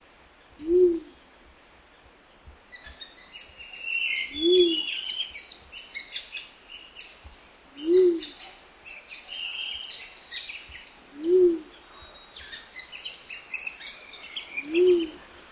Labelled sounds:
Banded Fruit Dove (Ptilinopus cinctus)
- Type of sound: song
- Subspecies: ottonis
- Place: Damar Island, Southwest Maluku, Indonesia
- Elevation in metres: 320
- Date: 2014-10-16 13:00